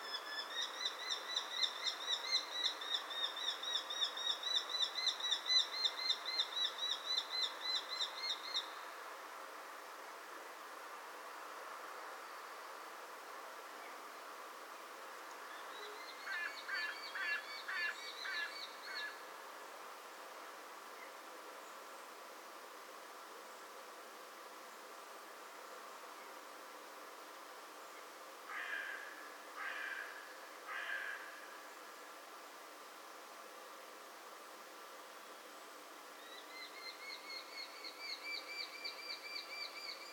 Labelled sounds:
Eurasian Hobby (Falco subbuteo)